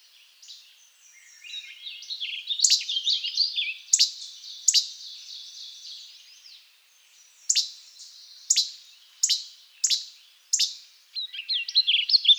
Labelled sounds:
Least Flycatcher (Empidonax minimus)
- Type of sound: song